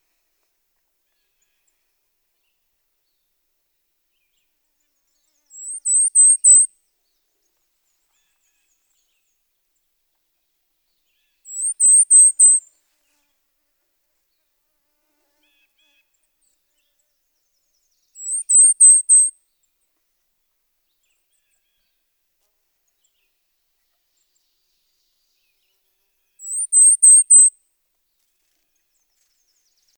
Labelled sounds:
Cape May Warbler (Setophaga tigrina)
- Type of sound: song